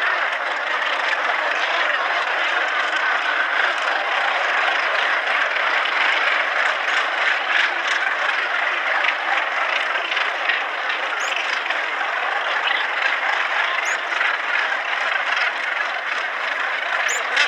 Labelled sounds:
Northern Gannet (Morus bassanus)
- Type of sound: call